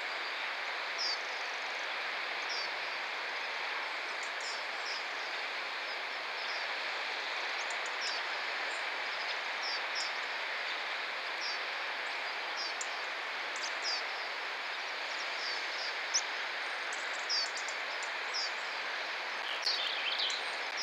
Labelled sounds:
Dunnock (Prunella modularis)
- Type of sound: call